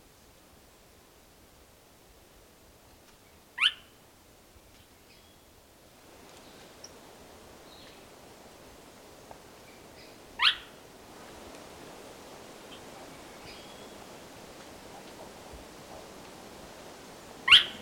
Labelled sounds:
Blackish Tapaculo (Scytalopus latrans)
- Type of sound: call